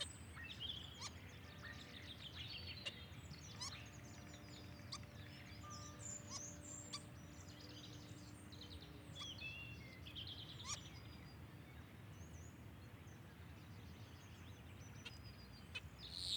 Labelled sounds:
Common Starling (Sturnus vulgaris)
- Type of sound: song